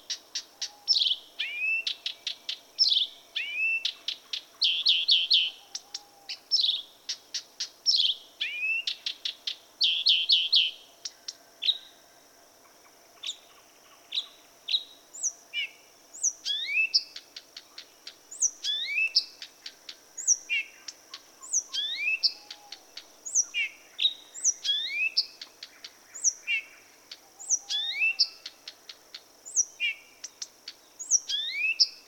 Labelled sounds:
Blyth's Reed Warbler (Acrocephalus dumetorum)